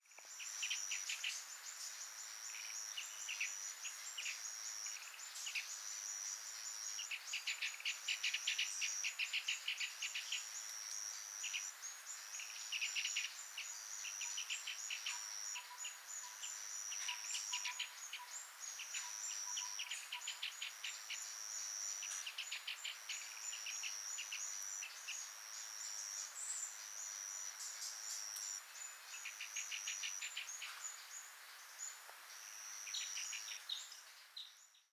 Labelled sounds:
Flavescent Bulbul (Pycnonotus flavescens)
- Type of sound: call
- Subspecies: vividus
- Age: adult
- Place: San Ju, Doi Lang, Fang, Chiangmai, Thailand
- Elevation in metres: 1700
- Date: 2021-12-24 16:30